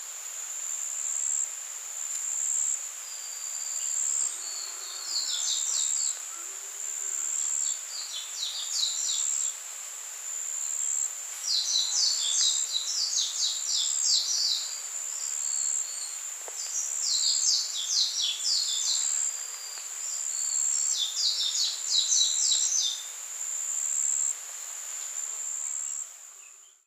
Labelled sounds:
Warbling White-eye (Zosterops japonicus)
- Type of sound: song
- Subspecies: loochooensis
- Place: Kinsakubaru, Amami-Oshima, Kagoshima Prefecture, Japan
- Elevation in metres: 320
- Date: 2014-08-29 09:00